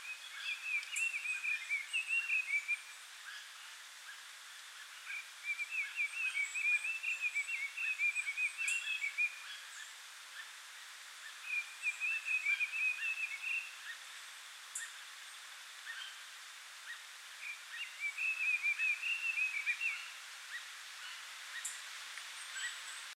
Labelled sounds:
Blue-fronted Blue Flycatcher (Cyornis hoevelli)
- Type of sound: song